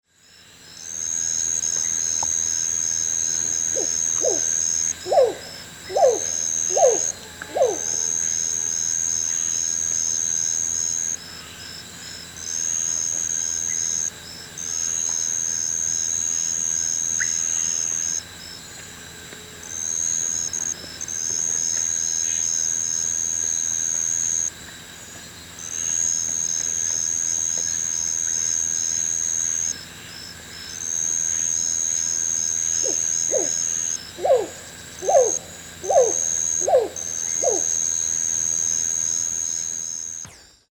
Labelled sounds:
Mottled Owl (Strix virgata)
- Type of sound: song
- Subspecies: virgata
- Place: Esmeraldas: 1 km SE La Piedra, Ecuador
- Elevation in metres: 150
- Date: 2002-02-16 6:05